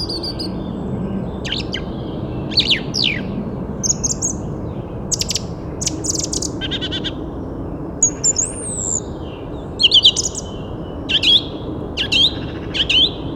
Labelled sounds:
Song Thrush (Turdus philomelos)